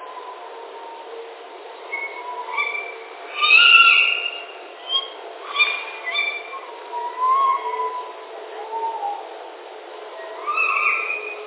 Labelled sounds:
Tawny Owl (Strix aluco)
- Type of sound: duet, song
- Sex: female, male
- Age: adult
- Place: Prignitz (near Meyenburg), Brandenburg, Germany
- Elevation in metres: 110
- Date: 2021-03-25 23:00
- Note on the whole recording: Very intensive Courtship display song of a pair Tawny Owls. They were highly excited and that makes the recording special to me